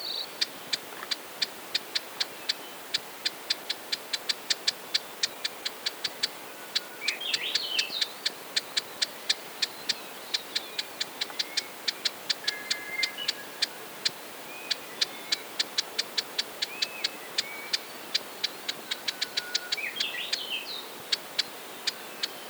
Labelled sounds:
Lanceolated Warbler (Locustella lanceolata)
- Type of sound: alarm call, call
- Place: Luzon; Mt. Polis, Philippines
- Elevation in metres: 1900
- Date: 1985-03-06 06:15